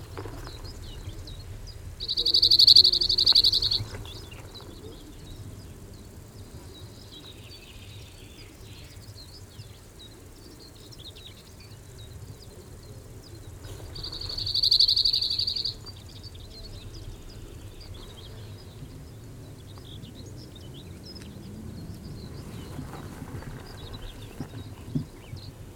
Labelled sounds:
Cirl Bunting (Emberiza cirlus)
- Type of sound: song